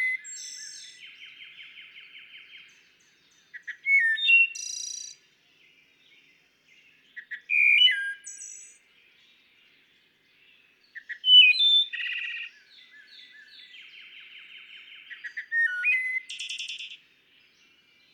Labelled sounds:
Wood Thrush (Hylocichla mustelina)
- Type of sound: dawn song